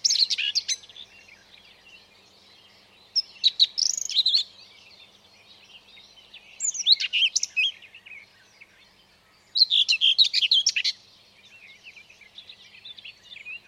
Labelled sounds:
Common Whitethroat (Curruca communis)
- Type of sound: song